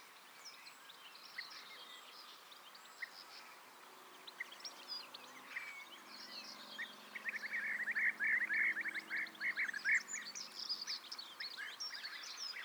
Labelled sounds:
European Bee-eater (Merops apiaster)